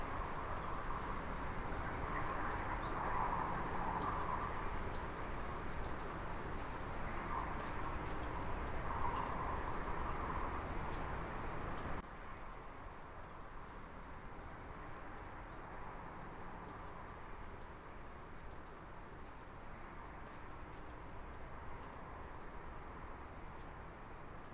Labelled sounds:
Hawfinch (Coccothraustes coccothraustes)
- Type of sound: call, flight call
- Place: Stiens, Leeuwarden, Friesland, Netherlands
- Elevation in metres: 0
- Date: 2021-11-05 07:39
- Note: Zoom H5 recording. First halve noise reduction/amplification. Second halve unedited. Twice the same sound